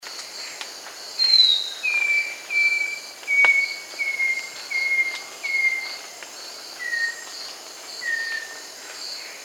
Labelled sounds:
Southern Nightingale-Wren (Microcerculus marginatus)
- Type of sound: song
- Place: Cristalino Jungle Lodge, MT, Brazil
- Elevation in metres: 260
- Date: 2000-09-16 06:39